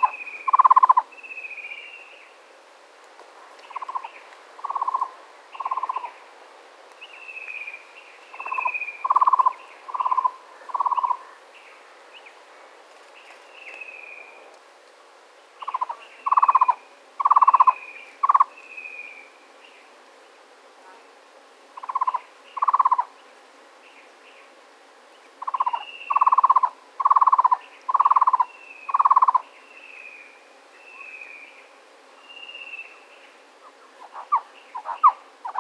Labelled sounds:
Yellow-throated Honeyeater (Nesoptilotis flavicollis)
- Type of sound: song